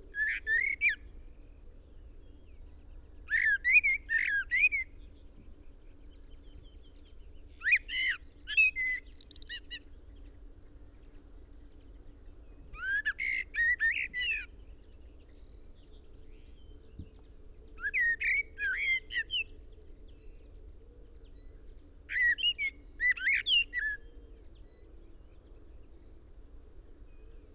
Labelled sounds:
Common Blackbird (Turdus merula)
- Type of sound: song